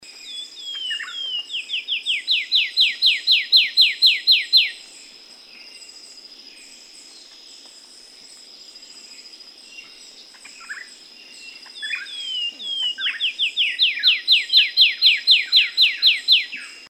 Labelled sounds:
Riverbank Warbler (Myiothlypis rivularis)
- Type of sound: Song
- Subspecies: rivularis
- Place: Ubatuba, SP. Folha Seca, Brazil
- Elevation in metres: 30
- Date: 1999-12-29 06:15
- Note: Pair on track through humid forest, near stream